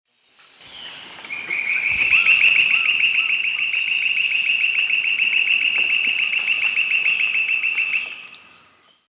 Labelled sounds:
Point-tailed Palmcreeper (Berlepschia rikeri)
- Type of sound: song
- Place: Sucumbíos: 'La Selva Jungle Lodge', n bank Río Napo, Ecuador
- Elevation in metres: 220